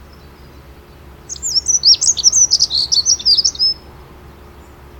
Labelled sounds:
Dunnock (Prunella modularis)
- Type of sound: song
- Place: Rhineland-Palatinate (near Ulmen), Rheinland-Pfalz, Germany
- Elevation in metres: 440
- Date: 2017-04-07 12:45